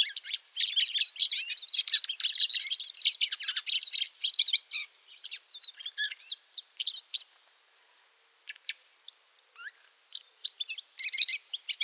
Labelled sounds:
Lawrence's Goldfinch (Spinus lawrencei)